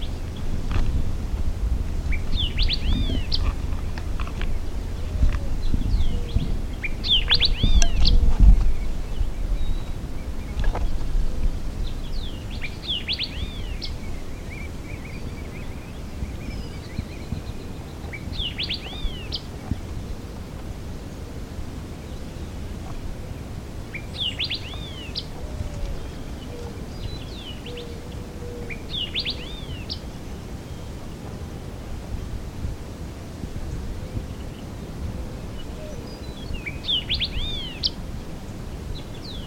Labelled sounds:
White-eyed Vireo (Vireo griseus)
- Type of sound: song